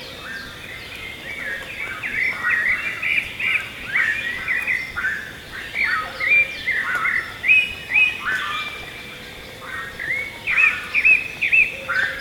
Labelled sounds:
Rufous-bellied Thrush (Turdus rufiventris)
- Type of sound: song